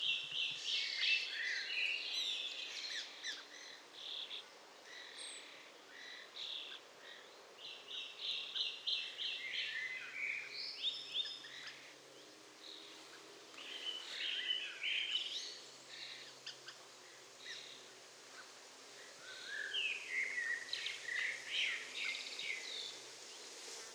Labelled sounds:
Song Thrush (Turdus philomelos)
- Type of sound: aberrant, repetitive song like Iberian chiffchaff, song
- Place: Forêt Domaniale de Rambouillet (near Gambaiseuil), Yvelines, Île-de-France, France
- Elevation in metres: 170
- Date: 2020-06-26 21:30